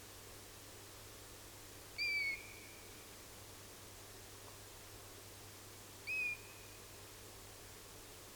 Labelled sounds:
European Golden Plover (Pluvialis apricaria)
- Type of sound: flight call, nocturnal flight call
- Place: Tjele, Viborg Municipality, Central Denmark Region, Denmark
- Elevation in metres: 10
- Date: 2022-05-02 01:30